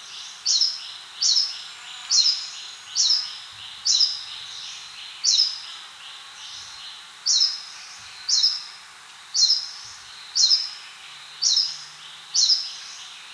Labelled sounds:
Hume's Leaf Warbler (Phylloscopus humei)
- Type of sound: call